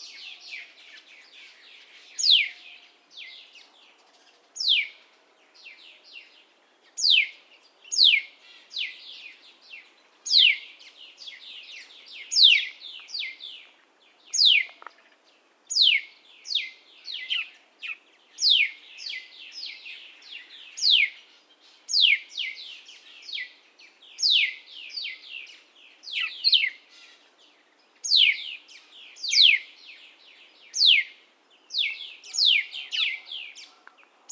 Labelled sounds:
White-browed Laughingthrush (Pterorhinus sannio)
- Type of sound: call